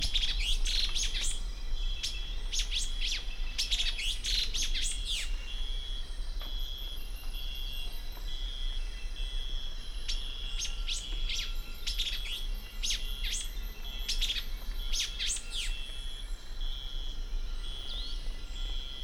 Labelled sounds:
Silver-beaked Tanager (Ramphocelus carbo)
- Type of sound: dawn song, song
- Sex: male
- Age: adult
- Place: Nueva Esperanza, Federico Roman, Pando Department, Bolivia
- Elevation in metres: 160
- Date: 2021-08-24 19:26
- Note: Probably a kind of dawnsong, on road-side in High-humid forest